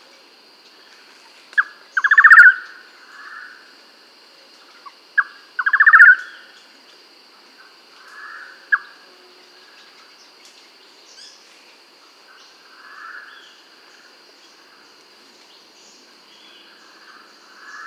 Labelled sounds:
Golden-naped Barbet (Psilopogon pulcherrimus)
- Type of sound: song